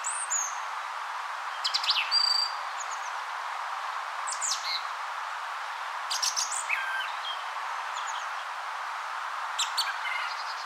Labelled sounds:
Song Thrush (Turdus philomelos)
- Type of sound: song